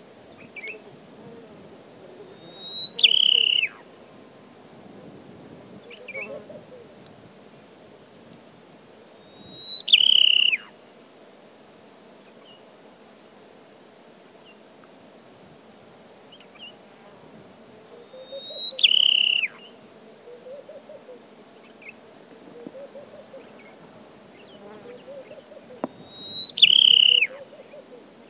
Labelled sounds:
African Rock Pipit (Anthus crenatus)
- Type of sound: song